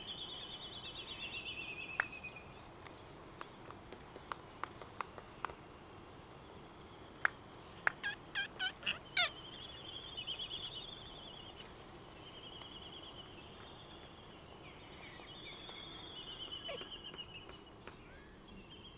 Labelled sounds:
Laysan Albatross (Phoebastria immutabilis)